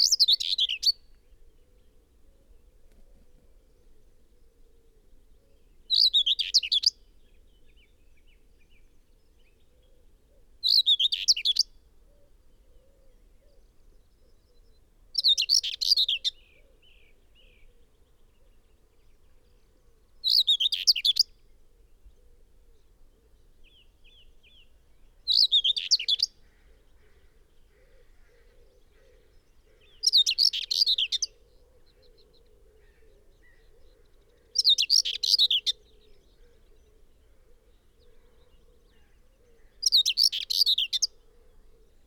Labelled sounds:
Common Whitethroat (Curruca communis)
- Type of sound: song